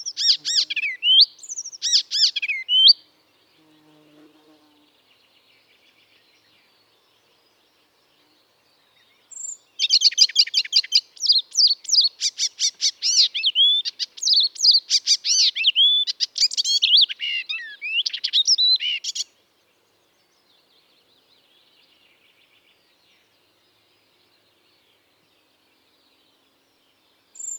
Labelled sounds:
Icterine Warbler (Hippolais icterina)
- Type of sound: song